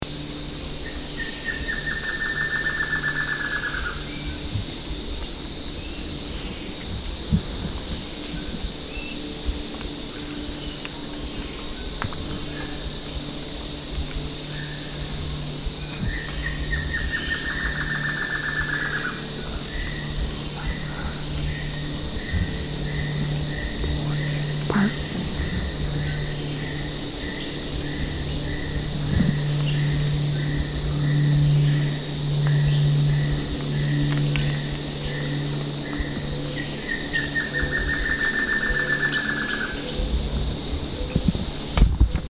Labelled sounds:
Scarlet-rumped Trogon (Harpactes duvaucelii)
- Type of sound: song
- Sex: male
- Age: adult
- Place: Kinabatangan District (near Kinabatangan), Bahagian Sandakan, Sabah, Malaysia
- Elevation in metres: 10
- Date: 2022-05-27 07:00